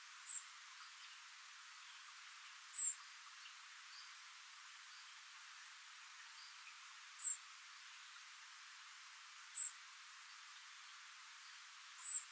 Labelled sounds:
European Robin (Erithacus rubecula)
- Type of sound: begging call